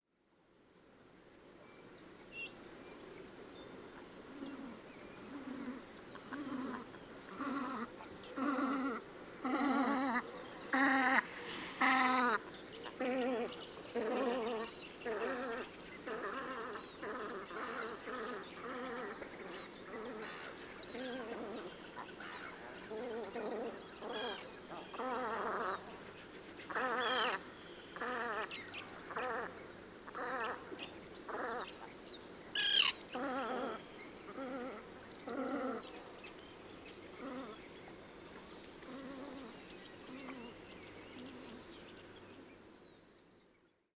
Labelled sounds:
Velvet Scoter (Melanitta fusca)
- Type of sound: call, flight call
- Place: Robertsfors Ö, Robertsfors Municipality, Västerbottens län, Sweden
- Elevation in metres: 0
- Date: 2023-07-19 04:00